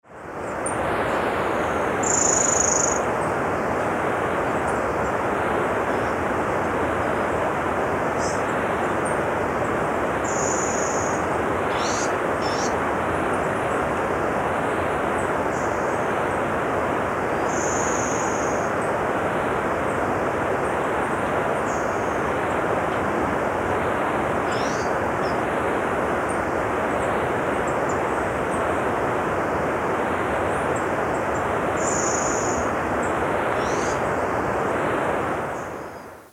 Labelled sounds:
White-sided Flowerpiercer (Diglossa albilatera)
- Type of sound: song
- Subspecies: albilatera
- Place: Napo: 4.5 km below Oyacachi, Ecuador
- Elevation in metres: 3050
- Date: 1996-01-14 07:45